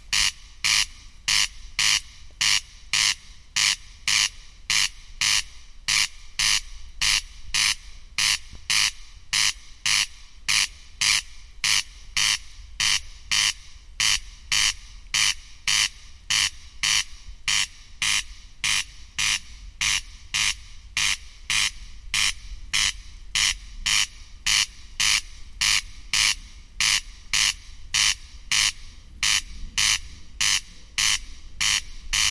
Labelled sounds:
Corn Crake (Crex crex)
- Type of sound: song